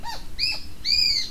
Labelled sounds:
Javan Scops Owl (Otus angelinae)
- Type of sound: song
- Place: Argoloka, Boyolali Regency, Central Java, Indonesia
- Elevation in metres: 2200
- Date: 2023-04-24 21:00
- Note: This is part of the project Javan Scops-owl survey using Passive Acoustic Monitoring (PAM)